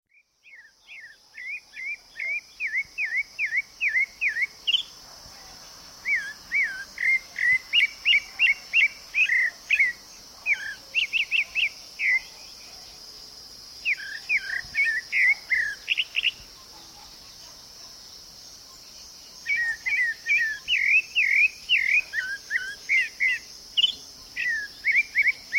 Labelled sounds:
Pale-breasted Thrush (Turdus leucomelas)
- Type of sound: call, song
- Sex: male
- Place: Campo Mourão, estado do Paraná., Brazil
- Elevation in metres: 500
- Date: 2017-08-28 18:30
- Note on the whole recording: Urban environment